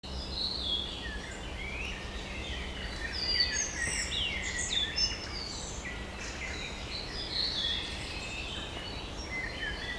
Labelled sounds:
Collared Flycatcher (Ficedula albicollis)
- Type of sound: song
- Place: Cheboksary, gorod Cheboksary, Республика Чувашская - Чувашия, Russian Federation
- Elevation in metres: 190
- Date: 2018-06-02 07:30